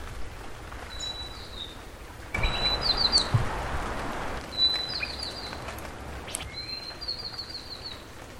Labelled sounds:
Rufous-collared Sparrow (Zonotrichia capensis)
- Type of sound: call
- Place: Monteverde, Provincia de Puntarenas, Costa Rica
- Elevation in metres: 1400
- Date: 2017-11-29 05:30
- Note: Light rain in background. Audio cropped for focus, amplified, and noise reduced. Bird in stand of trees 10 ft in height, adjacent to mildly trafficked road